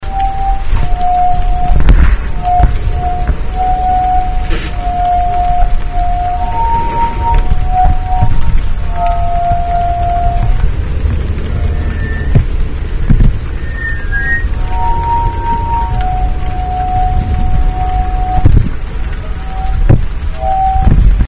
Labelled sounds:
Steely-vented Hummingbird (Saucerottia saucerottei)
- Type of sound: song
- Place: San Bernardo (Cundinamarca), Colombia
- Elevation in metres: 2500
- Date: 2008-08-03 10:36